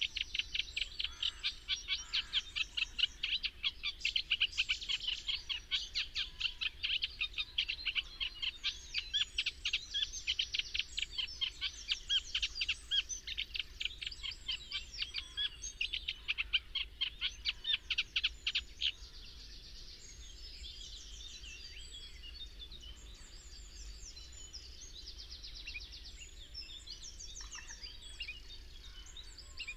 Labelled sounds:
Eurasian Reed Warbler (Acrocephalus scirpaceus)
- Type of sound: song